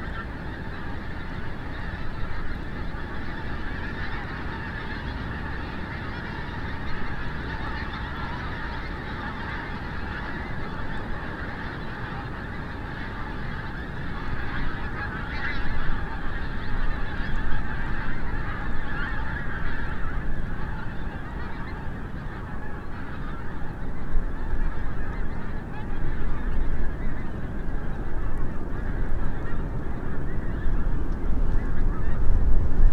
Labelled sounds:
Pink-footed Goose (Anser brachyrhynchus)